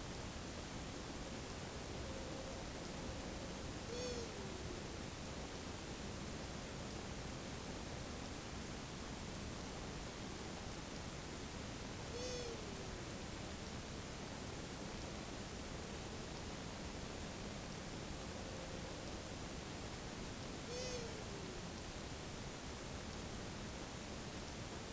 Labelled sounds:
Long-eared Owl (Asio otus)
- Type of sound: song